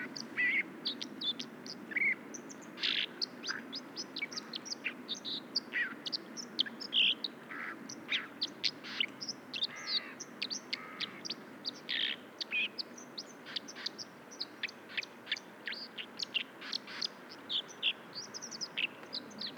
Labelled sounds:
White-throated Dipper (Cinclus cinclus)
- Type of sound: song